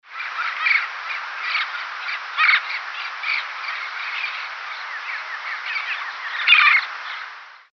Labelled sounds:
Red-spectacled Amazon (Amazona pretrei)
- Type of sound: call
- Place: SF de Paula, Rio Grande do Sul, Brazil
- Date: 2007-05-07